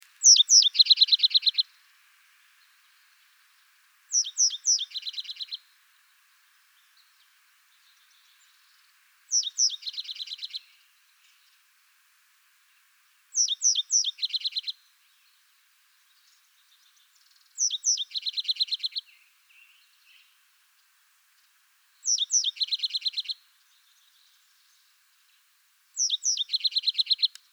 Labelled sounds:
Yellow-eyed Junco (Junco phaeonotus)
- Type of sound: song
- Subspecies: palliatus
- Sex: male
- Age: adult
- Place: Onion Saddle, Chiricahua Mountains, Cochise County, Arizona, United States
- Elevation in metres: 2200
- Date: 2020-05-02 07:50
- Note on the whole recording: singing from an exposed perch 7 m up on a small, dead tree in a partially burned area; flew down at end; different from recorded before; individual no 2 recorded here on this date